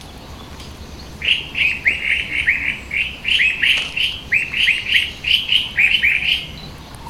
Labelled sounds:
Taiwan Scimitar Babbler (Pomatorhinus musicus)
- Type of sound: call
- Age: adult
- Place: Huben, Linnei Township, Yunlin County, Taiwan Province, Taiwan
- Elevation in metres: 160
- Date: 2020-03-04 08:30